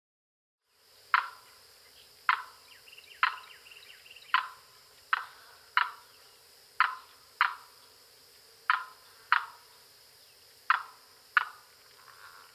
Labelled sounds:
Limpkin (Aramus guarauna)
- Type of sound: call
- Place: Orlando Wetlands, Christmas, Orange County, Florida, United States
- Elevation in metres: 0
- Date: 2013-10-12 09:28
- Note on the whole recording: bird was slowly walking through marsh